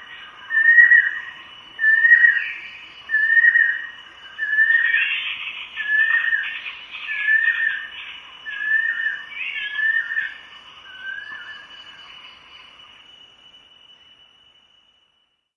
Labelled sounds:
Banded Kingfisher (Lacedo pulchella)
- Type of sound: song